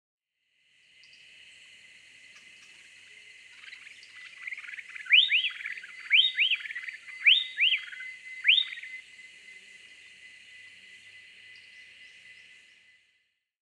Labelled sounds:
Yellow Honeyeater (Stomiopera flava)
- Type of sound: song
- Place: Wetherby Rd, Mareeba Shire, Queensland, Australia
- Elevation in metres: 400
- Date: 2020-01-16 09:00